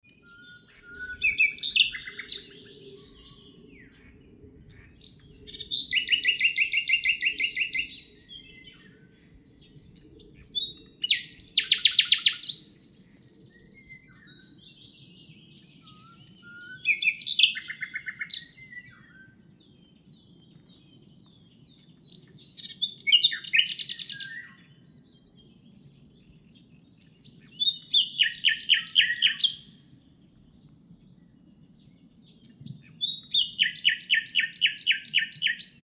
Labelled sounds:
Common Nightingale (Luscinia megarhynchos)
- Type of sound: song
- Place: Gmina Goczałkowice-Zdrój (near Łąka), pszczyński, śląskie, Poland
- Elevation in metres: 260
- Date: 2016-06-02 07:00